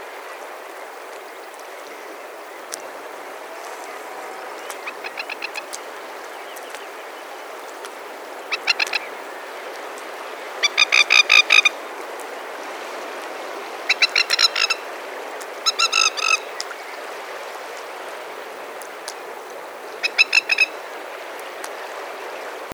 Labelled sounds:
Masked Lapwing (Vanellus miles)
- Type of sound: call